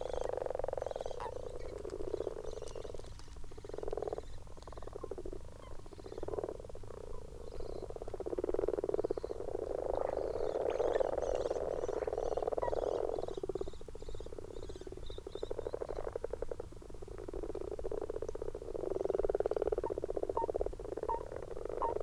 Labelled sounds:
Common Frog (Rana temporaria)
- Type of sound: advertisement call